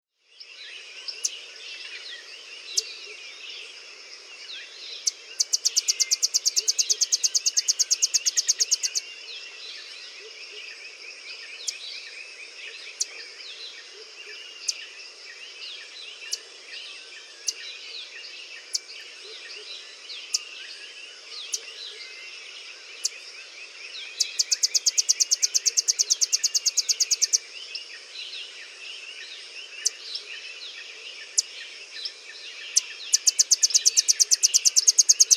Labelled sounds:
Golden-hooded Tanager (Stilpnia larvata)
- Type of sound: dawn song
- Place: Esquinas lodge, Piedras Blancas NP, Puntarenas, Costa Rica
- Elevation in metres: 100
- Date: 2010-03-21 05:20
- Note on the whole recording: (Background: Blue-crowned Motmot, Cocoa Woodcreeper, Bright-rumped Attila)